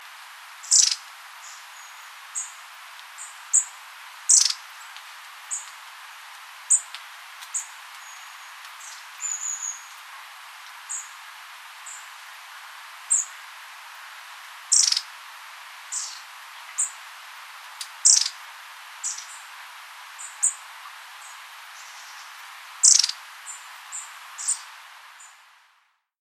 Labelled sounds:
Long-tailed Tit (Aegithalos caudatus)
- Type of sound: call
- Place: Elfenau, Bern, Switzerland
- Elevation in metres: 500
- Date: 2017-08-10 18:00